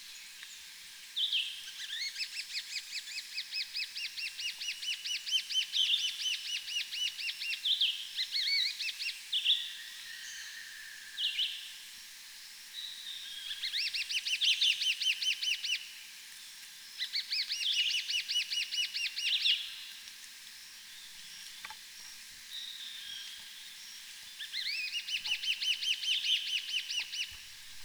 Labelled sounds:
Green-backed Becard (Pachyramphus viridis)